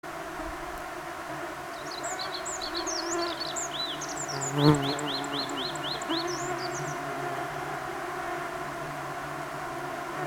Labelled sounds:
Olive-backed Pipit (Anthus hodgsoni)
- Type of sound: song
- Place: Momskiy Natsional'nyy Ulus, Sakha Republic, Russian Federation
- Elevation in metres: 360
- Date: 2021-06-21 08:00